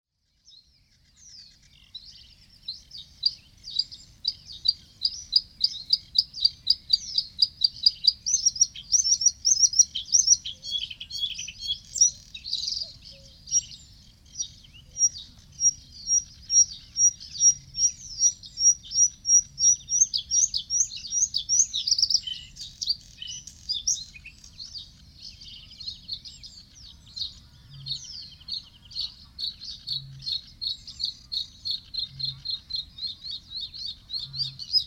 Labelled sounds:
Bluethroat (Luscinia svecica)
- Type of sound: song
- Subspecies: cyanecula
- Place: Han Vejle, Fjerritslev, Jammerbugt Municipality, North Denmark Region, Denmark
- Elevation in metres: 0
- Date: 2016-05-07 03:00